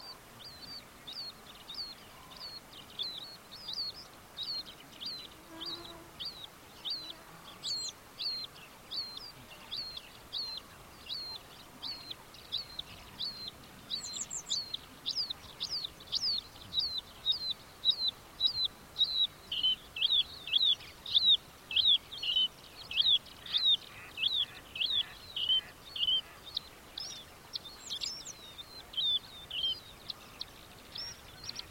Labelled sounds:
Asian Short-toed Lark (Alaudala cheleensis)
- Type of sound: song
- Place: Bayankhongor, Mongolia
- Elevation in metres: 1200
- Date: 2017-05-25 09:00